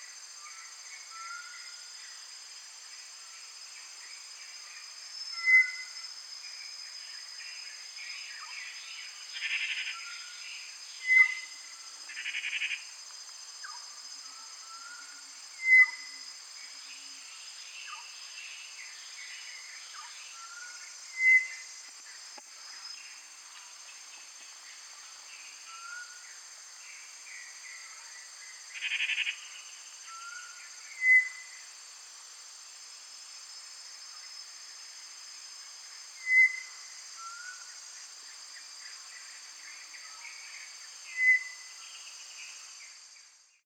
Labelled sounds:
Rwenzori Batis (Batis diops)